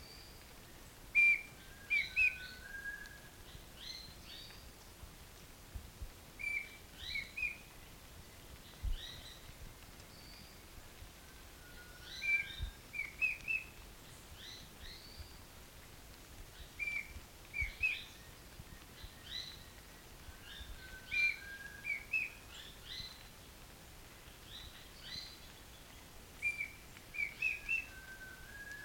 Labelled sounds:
Brown-banded Antpitta (Grallaria milleri)
- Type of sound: song